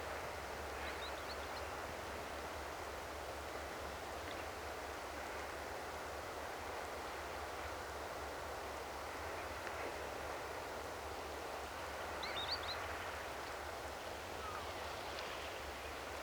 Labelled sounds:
Green Sandpiper (Tringa ochropus)
- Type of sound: nocturnal flight call
- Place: Île-de-Sein, Finistère, Bretagne, France
- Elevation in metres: 0
- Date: 2020-09-01 01:00